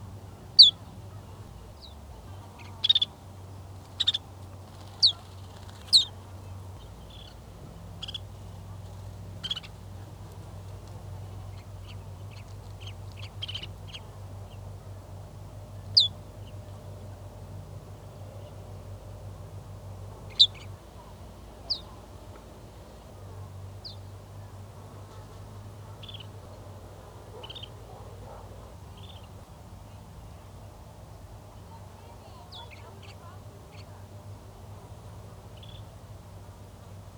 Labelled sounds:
Snow Bunting (Plectrophenax nivalis)
- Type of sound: alarm call, call, flight call
- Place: Flatey Island, Iceland
- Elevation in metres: 0
- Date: 2018-07-17 10:00